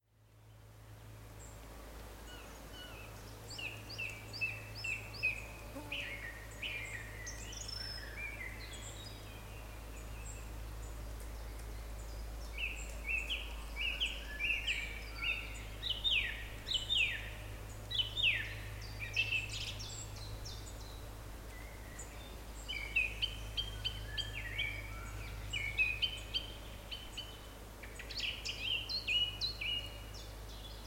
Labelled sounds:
Song Thrush (Turdus philomelos)
- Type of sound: song
- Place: Naturpark Stromberg-Heuchelberg, Baden-Württemberg, Germany
- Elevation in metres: 320
- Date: 2016-04-21